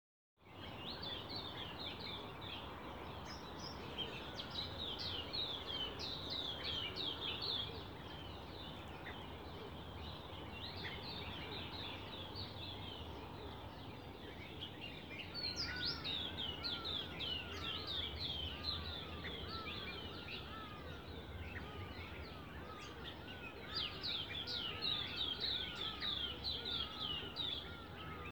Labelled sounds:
Cape White-eye (Zosterops virens)
- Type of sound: song
- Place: East Rand (near Kempton Park), East Rand, Gauteng, South Africa
- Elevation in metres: 1700
- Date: 2018-10-03 05:30